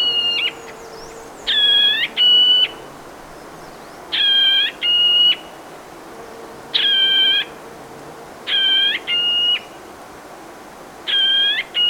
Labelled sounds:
Siberian Nuthatch (Sitta arctica)